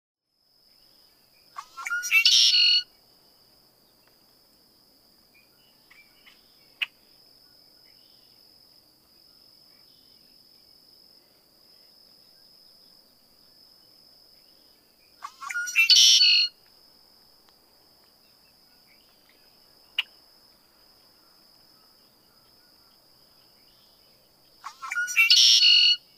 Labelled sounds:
Red-winged Blackbird (Agelaius phoeniceus)
- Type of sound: call, song
- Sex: male
- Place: Peacocks Pocket Road, Merritt Island National Wildlife Refuge, Florida, United States
- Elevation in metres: 0
- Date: 2019-03-12 08:08
- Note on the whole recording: one singing and calling male